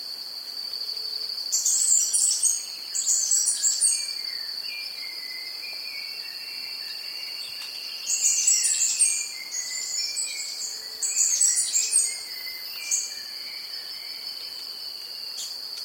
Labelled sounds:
Sooty Grassquit (Asemospiza fuliginosa)